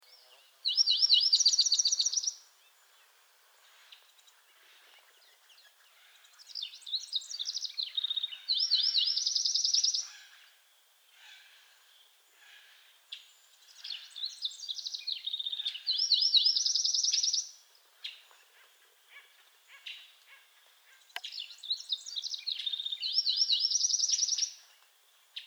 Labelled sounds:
Yellow-eyed Junco (Junco phaeonotus)
- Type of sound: song
- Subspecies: palliatus
- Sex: male
- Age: adult
- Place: Rucker Canyon, Chiricahua Mountains, United States
- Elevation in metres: 1800
- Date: 2020-06-03 05:46
- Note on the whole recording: singing from an exposed perch 12 m up on a dead tree; individual no 1 of 2 recorded here on this date